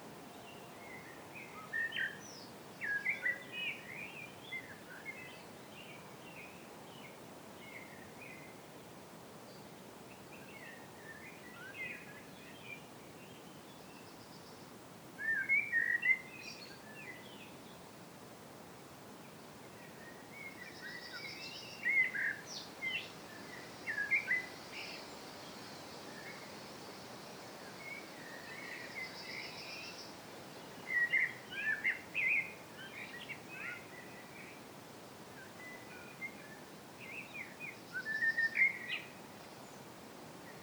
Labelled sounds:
Common Blackbird (Turdus merula)
- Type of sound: song